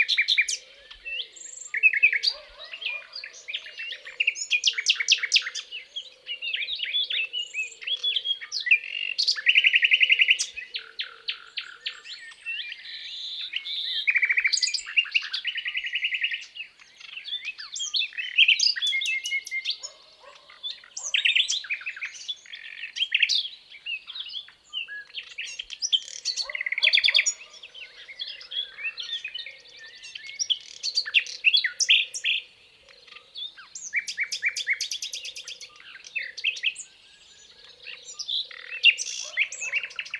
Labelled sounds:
Common Nightingale (Luscinia megarhynchos)
- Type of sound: song